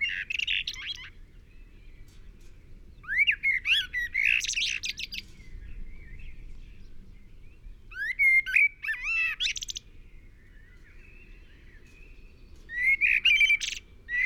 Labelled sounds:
Common Blackbird (Turdus merula)
- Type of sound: song